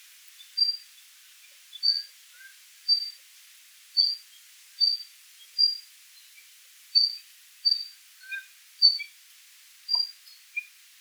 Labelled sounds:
Sakhalin Leaf Warbler (Phylloscopus borealoides)
- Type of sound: call
- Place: Bang Pakong, Bang Pakong District, Chachoengsao, Thailand
- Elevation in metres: 0
- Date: 2024-01-15 10:14